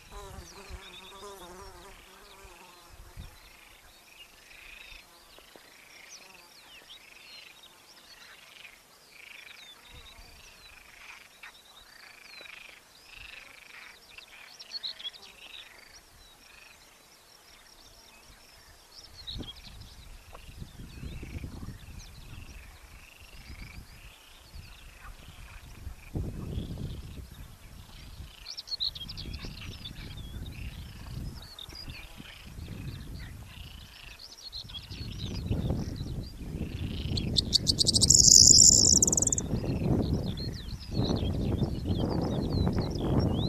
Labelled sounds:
Corn Bunting (Emberiza calandra)
- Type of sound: song